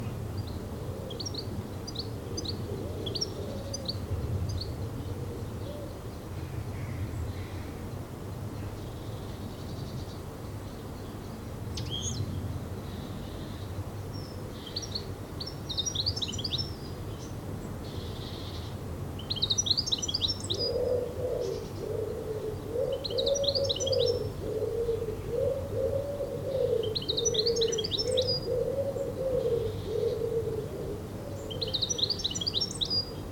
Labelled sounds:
European Goldfinch (Carduelis carduelis)
- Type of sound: flight call, song
- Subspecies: britannica
- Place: Great Britain (near Shirley), West Midlands, England, United Kingdom
- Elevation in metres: 130
- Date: 2021-07-27 07:00
- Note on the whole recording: No modifications have been made to this recording which has been made in a suburban garden where breeding attempted